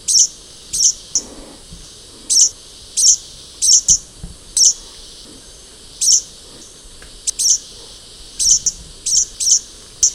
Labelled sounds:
Long-billed Hermit (Phaethornis longirostris)
- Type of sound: song